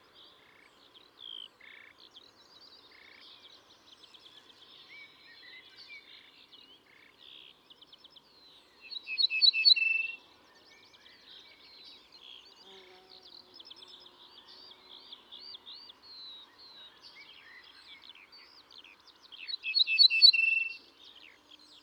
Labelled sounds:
Ortolan Bunting (Emberiza hortulana)
- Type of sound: song